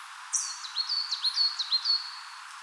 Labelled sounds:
Coal Tit (Periparus ater)
- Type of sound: call
- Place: Baikal Ringing Station, Tankhoy, Irkutsk, Russian Federation
- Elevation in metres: 440
- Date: 2018-05-30 15:15